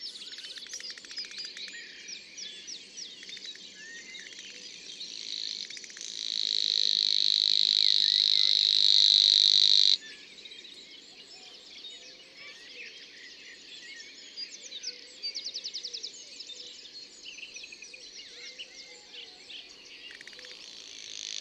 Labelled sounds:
Savi's Warbler (Locustella luscinioides)
- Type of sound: call, song
- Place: Gif-sur-Yvette, Essonne, Île-de-France, France
- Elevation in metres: 70
- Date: 2020-05-30 04:00